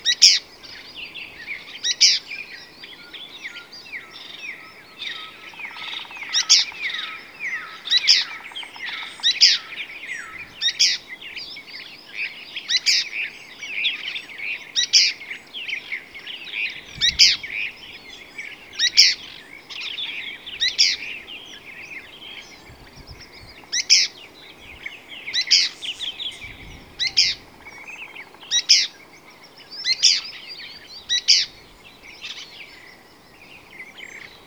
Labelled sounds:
Pale-breasted Spinetail (Synallaxis albescens)